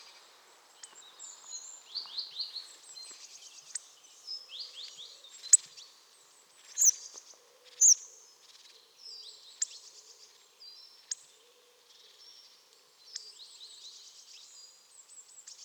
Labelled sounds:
Hawfinch (Coccothraustes coccothraustes)
- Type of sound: call, flight call
- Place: Arbonne-la-Forêt, Seine-et-Marne, Île-de-France, France
- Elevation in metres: 80
- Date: 2021-01-31 08:00